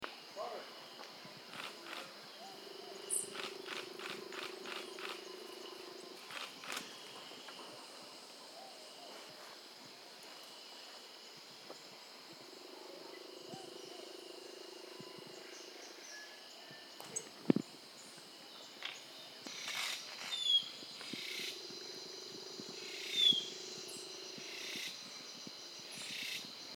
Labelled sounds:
Scarlet-banded Barbet (Capito wallacei)
- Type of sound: song
- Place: Plataforma, San Martin, Peru
- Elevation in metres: 950
- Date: 2013-09-22 06:58
- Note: and here the very soft 'purrs'. Hard to hear: birds bends it's head low, raises tail and well, purrs. Difficult to record, in the heat of the moments! Update: LOCATION ADJUSTED. High-pass <200Hz, volume up, shutters cut